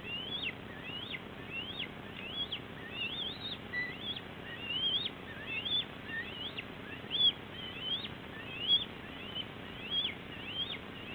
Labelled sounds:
Crested Honey Buzzard (Pernis ptilorhynchus)
- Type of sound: begging call